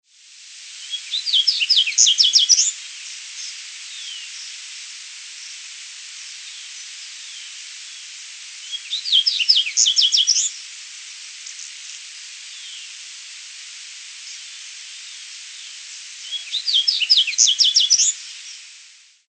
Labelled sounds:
Yellow-bellied Seedeater (Sporophila nigricollis)
- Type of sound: song
- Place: Villa de Leyva, Nido Verde, Boyaca, Colombia
- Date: 2000-07-13